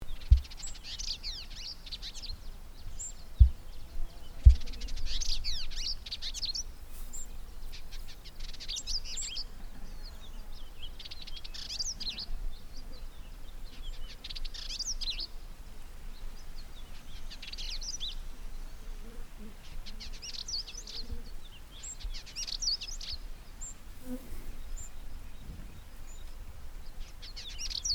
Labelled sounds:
Dusky Indigobird (Vidua funerea)
- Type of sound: imitation, song, song & mimicry
- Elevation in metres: 1063
- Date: 2009-04-22